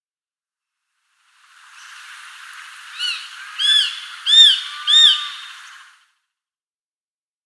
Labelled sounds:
Collared Sparrowhawk (Accipiter cirrocephalus)
- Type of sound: call
- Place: Royal National Park, New South Wales, Australia
- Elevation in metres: 30
- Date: 2015-01-11 17:00